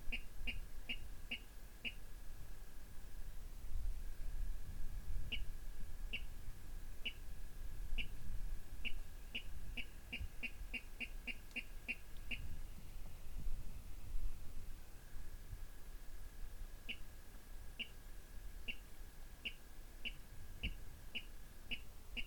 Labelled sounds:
Water Rail (Rallus aquaticus)
- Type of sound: song